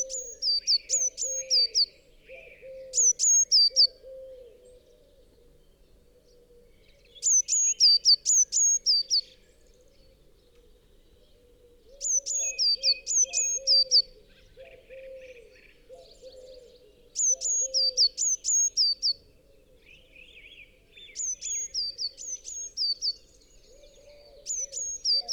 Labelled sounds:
Eurasian Blue Tit (Cyanistes caeruleus)
- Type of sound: song